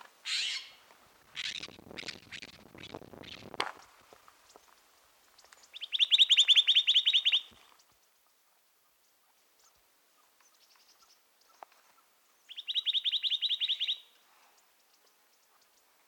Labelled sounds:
Juniper Titmouse (Baeolophus ridgwayi)